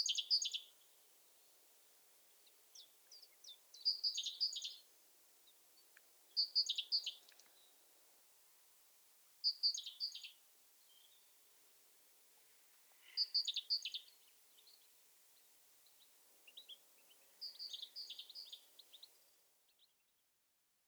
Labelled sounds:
Great Tit (Parus major)
- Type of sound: call